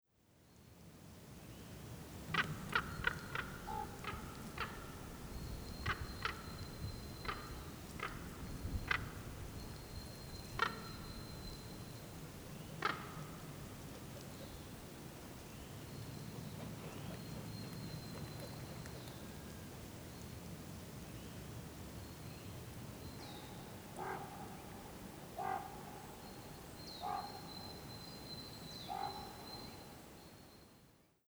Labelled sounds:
Northern Raven (Corvus corax)
- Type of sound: call
- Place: Naturpark Stromberg-Heuchelberg, Baden-Württemberg, Germany
- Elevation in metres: 420
- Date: 2016-03-07
- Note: Mixed forest, noon